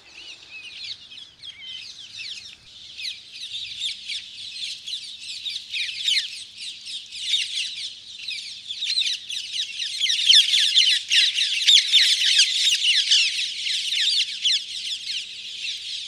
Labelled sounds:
Rose-ringed Parakeet (Psittacula krameri)
- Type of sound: call